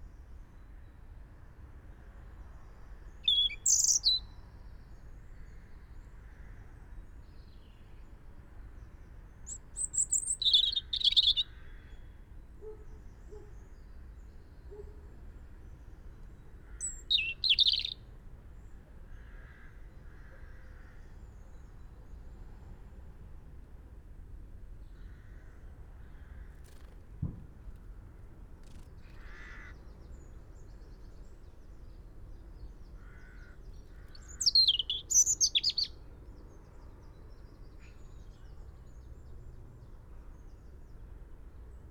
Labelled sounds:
European Robin (Erithacus rubecula)